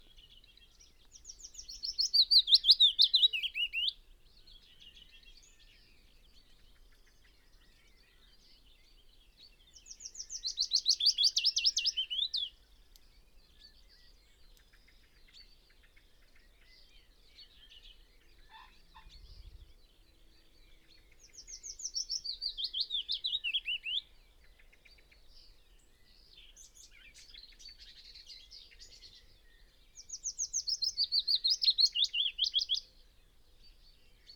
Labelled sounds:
Willow Warbler (Phylloscopus trochilus)
- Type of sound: song
- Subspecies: trochilus
- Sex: male
- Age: adult
- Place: Ryedale District, (near West Lutton), North Yorkshire, England, United Kingdom
- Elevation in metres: 90
- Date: 2020-05-04 07:19